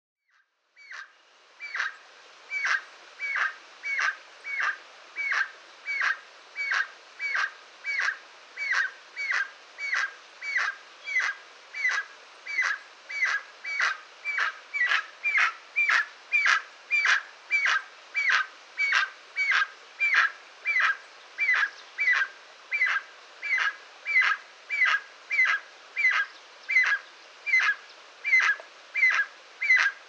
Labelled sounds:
Red-faced Guan (Penelope dabbenei)
- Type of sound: call
- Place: Potreros de Yala, Jujuy, Argentina
- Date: 2013-10-18 18:00